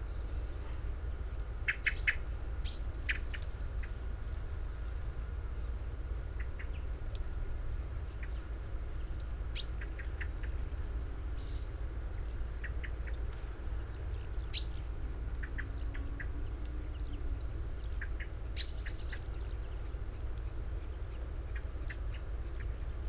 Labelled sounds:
Common Blackbird (Turdus merula)